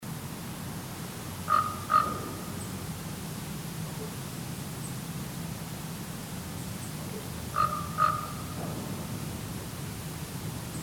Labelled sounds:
Northern Raven (Corvus corax)
- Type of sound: call
- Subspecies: principalis
- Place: British Columbia: Vancouver Island: Lincoln Reserve, Lake Trail Road, Courtenay, Canada
- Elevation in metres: 90
- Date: 2017-08-06 12:43